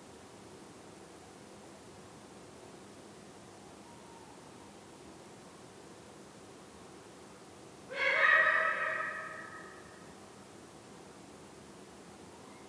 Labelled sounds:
Eurasian Eagle-Owl (Bubo bubo)
- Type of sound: song